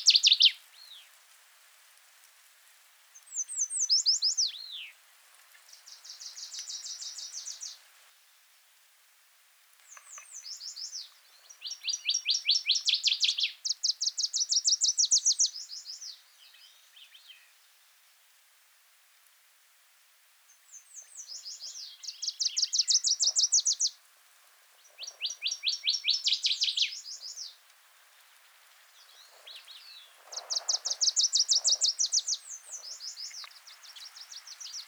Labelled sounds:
Northern Waterthrush (Parkesia noveboracensis)
- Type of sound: song